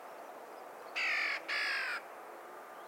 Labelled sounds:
Western Jackdaw (Coloeus monedula)
- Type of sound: call
- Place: IJsselstein, IJsselstein, Utrecht, Netherlands
- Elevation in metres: 0
- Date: 2020-04-03 08:30
- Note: Jackdaw or Magpie?